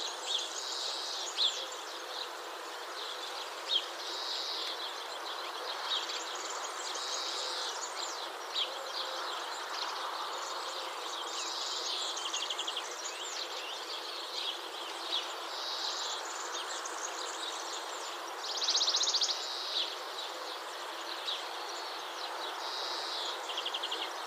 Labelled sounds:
Western Bonelli's Warbler (Phylloscopus bonelli)
- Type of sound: song